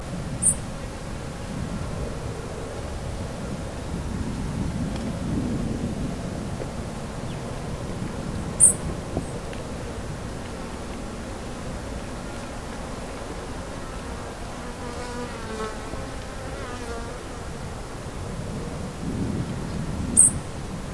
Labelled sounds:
Greater Antillean Bullfinch (Melopyrrha violacea)
- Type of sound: song
- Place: Alcoa Road, Pedernales, Pedernales, Dominican Republic
- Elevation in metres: 20
- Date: 2013-11-01 08:11
- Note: Recorded in an arid area along the Alcoa road. Equipment: Olympus LS-10 and a Sennheiser MKE-400. Modifications to the file: cropped at both ends and amplified by a factor of four